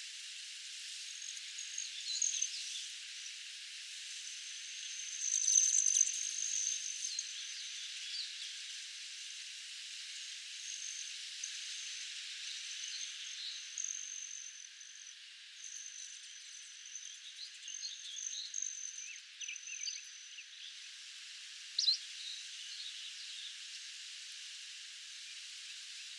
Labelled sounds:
American Dusky Flycatcher (Empidonax oberholseri)
- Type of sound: song